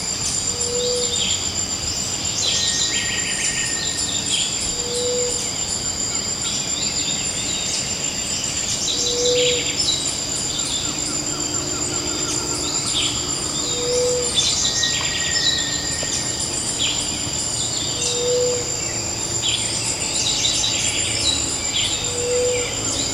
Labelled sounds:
Pallid Dove (Leptotila pallida)
- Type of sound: song
- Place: Tundaloma Lodge, Esmeraldas, Ecuador
- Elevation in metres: 30
- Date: 2012-03-27 06:16